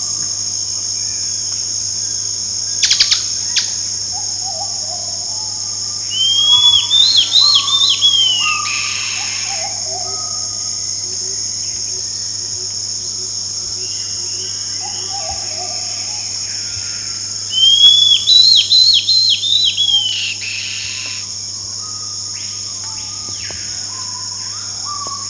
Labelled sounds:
Hairy-crested Antbird (Rhegmatorhina melanosticta)
- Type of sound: call